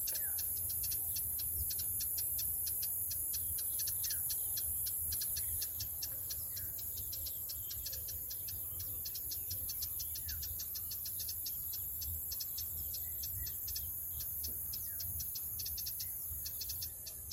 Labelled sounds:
Baikal Bush Warbler (Locustella davidi)
- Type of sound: call
- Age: adult
- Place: Badai, Sodepur, North 24 Parganas, West Bengal, India
- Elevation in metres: 0
- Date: 2020-11-20 15:00